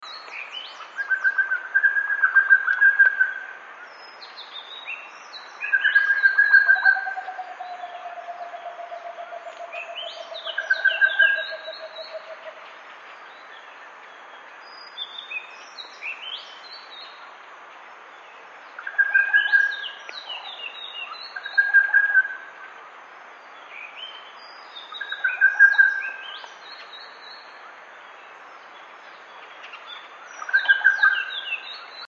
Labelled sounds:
Rufous Vanga (Schetba rufa)
- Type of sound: call
- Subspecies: occidentalis
- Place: Ampijoroa Station, Ankarafonsika NP, Mahajanga Prov., Madagascar
- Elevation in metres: 120
- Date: 2010-11-22 6:22